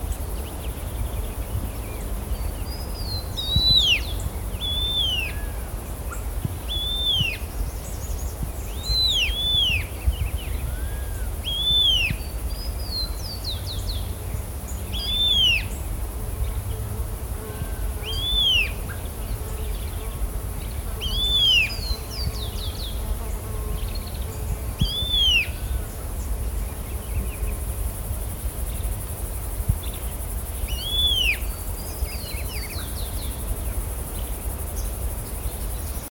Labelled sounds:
Stripe-backed Antbird (Myrmorchilus strigilatus)
- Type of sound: call